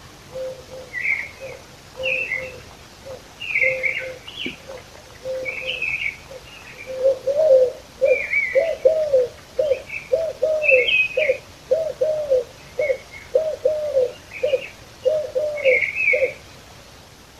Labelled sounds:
Eurasian Collared Dove (Streptopelia decaocto)